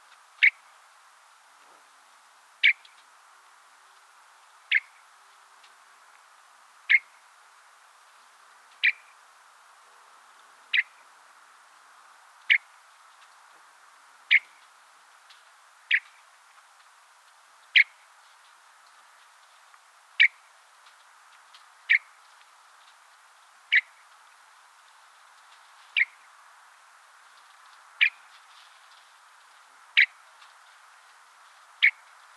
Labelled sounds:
Western Meadowlark (Sturnella neglecta)
- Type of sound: call
- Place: Erie, Boulder County, Colorado, United States
- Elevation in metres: 1600
- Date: 2017-01-08 15:39